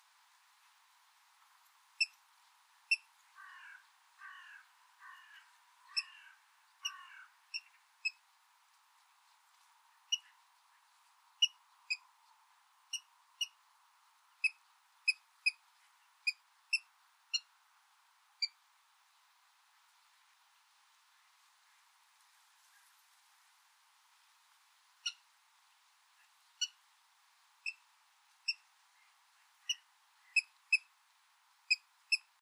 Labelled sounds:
Water Rail (Rallus aquaticus)
- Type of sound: call
- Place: Oder-Spree (near Storkow (Mark)), Brandenburg, Germany
- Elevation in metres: 40
- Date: 2023-01-02 11:47